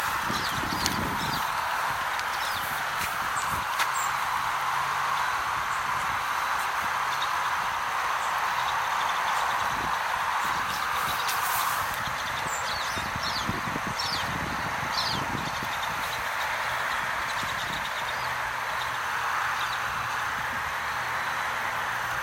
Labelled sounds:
Pine Siskin (Spinus pinus)
- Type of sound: call
- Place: Croton Landing, Croton, New York, United States
- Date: 2020-10-21 17:17
- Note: Birds not seen. Two call types here, a dry "pipipipip" and a louder, musical "tilyew, tilyew". Had not previously known of these calls until research on Xeno-Canto